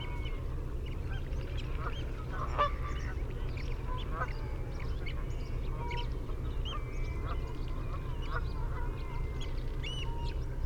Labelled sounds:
Canada Goose (Branta canadensis)
- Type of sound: call